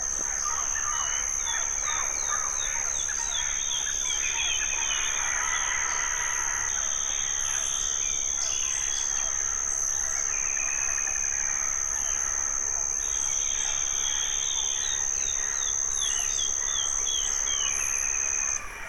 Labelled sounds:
Olivaceous Woodcreeper (Sittasomus griseicapillus)
- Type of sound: song
- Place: Lower Rio Caura area, Bolivar, Venezuela
- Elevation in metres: 50
- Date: 1997-03-26 07:15
- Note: ID certainty 80%. (Archiv. tape 55 side A track 16 seq. A)